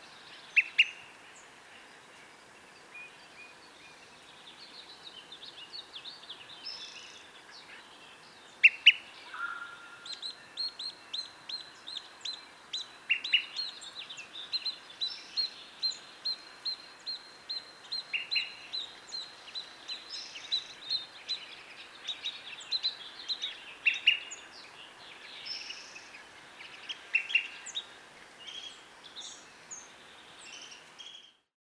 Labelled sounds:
Olive-sided Flycatcher (Contopus cooperi)
- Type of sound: call